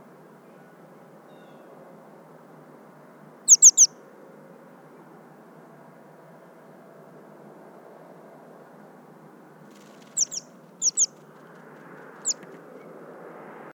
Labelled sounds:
Buff-bellied Pipit (Anthus rubescens)
- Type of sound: call